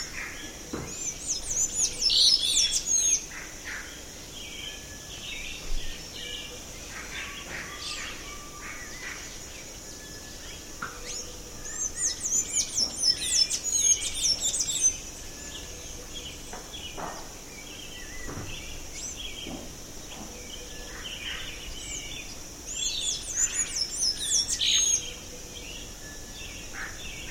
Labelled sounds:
Blue-grey Tanager (Thraupis episcopus)
- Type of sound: song